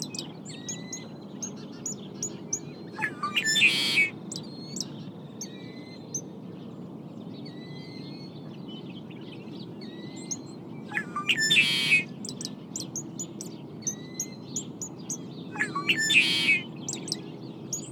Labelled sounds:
Red-winged Blackbird (Agelaius phoeniceus)